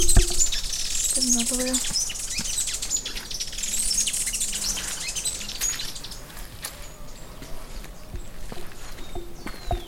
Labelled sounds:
Superciliaried Hemispingus (Thlypopsis superciliaris)
- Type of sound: song
- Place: Vereda Fraylejonal, La Calera, Cundinamarca, Colombia
- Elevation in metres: 3100
- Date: 2016-08-01 07:30
- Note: same pair as XC342273